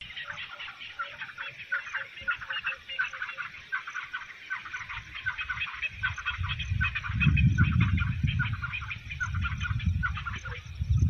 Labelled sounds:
Hildebrandt's Spurfowl (Pternistis hildebrandti)
- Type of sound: call
- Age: adult
- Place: Mandegee farm, oloitoktok, Kenya
- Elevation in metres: 1500
- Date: 2022-04-11 5:38
- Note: different call types from different groups heard in scattered localities on bases of hills